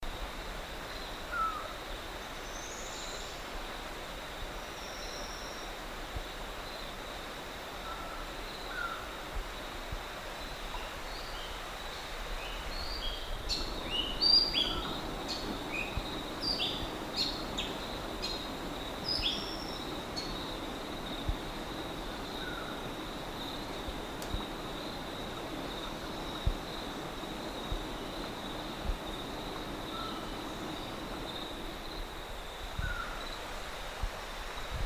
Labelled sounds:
Giant Sunbird (Dreptes thomensis)
- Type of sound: song
- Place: Monte Carmo, Sao Tome
- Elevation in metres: 130
- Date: 2016-08-09 18:00